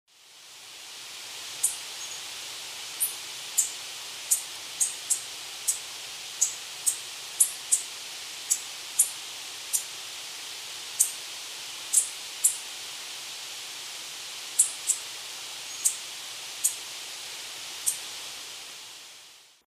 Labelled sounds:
Yellow-throated Bush Tanager (Chlorospingus flavigularis)
- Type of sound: alarm call
- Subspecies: marginatus
- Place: Esmeraldas: Río Negro Chico, S of Alto Tambo, Ecuador
- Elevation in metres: 1100